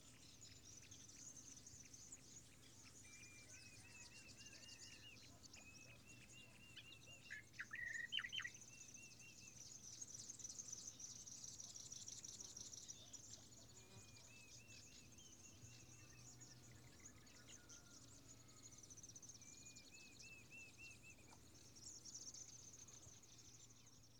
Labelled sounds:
Lesser Swamp Warbler (Acrocephalus gracilirostris)
- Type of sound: song